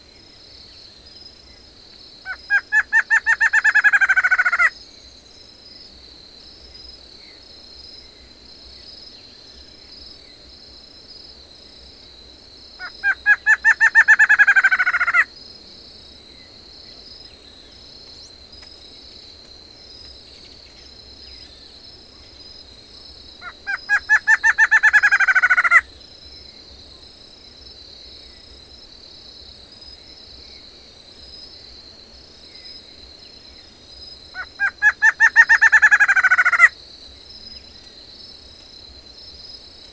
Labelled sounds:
Chestnut-backed Antshrike (Thamnophilus palliatus)